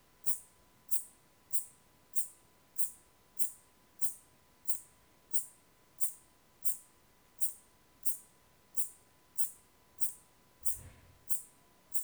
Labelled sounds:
Eupholidoptera chabrieri
- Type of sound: calling song
- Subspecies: brunneri
- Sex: male
- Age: adult
- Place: Caramanico Terme, Province of Pescara, Abruzzo, Italy
- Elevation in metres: 1800
- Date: 2022-09-17 23:03
- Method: studio recording